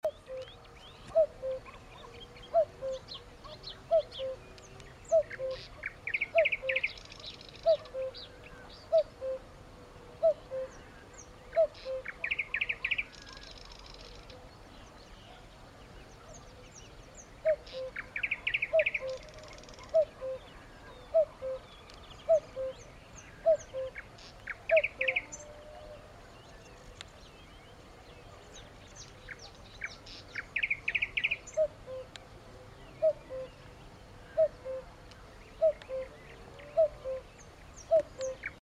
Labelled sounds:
Common Cuckoo (Cuculus canorus)
- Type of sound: song
- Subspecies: canorus
- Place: Toky, Pidvolochys'kyi district, Ternopil's'ka oblast, Ukraine
- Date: 2014-05-27
- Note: singing on tree